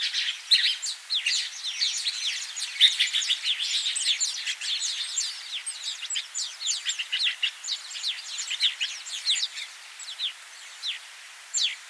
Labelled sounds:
Grey-crowned Rosy Finch (Leucosticte tephrocotis)
- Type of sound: call